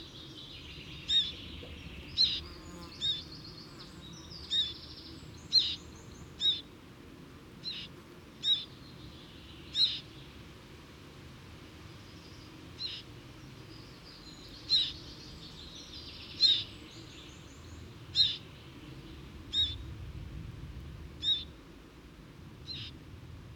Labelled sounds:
Willow Warbler (Phylloscopus trochilus)
- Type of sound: begging call